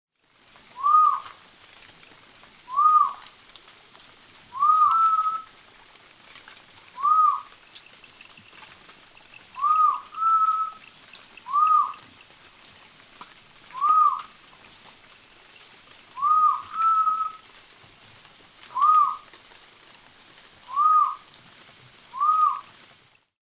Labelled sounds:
Turquoise Jay (Cyanolyca turcosa)
- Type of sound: call
- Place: Tandayapa Pass, Pichincha, Ecuador
- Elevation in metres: 1900
- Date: 2012-02-12 9:45
- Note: Natural vocalization of pair